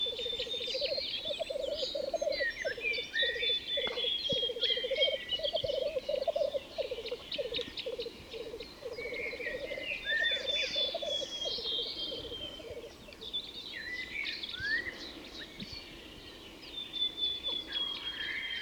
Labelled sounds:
Black Grouse (Lyrurus tetrix)
- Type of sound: song
- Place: Parc naturel régional du Vercors (near Lans-en-Vercors), Isere, Auvergne-Rhône-Alpes, France
- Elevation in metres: 1700
- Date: 2022-05-26 07:00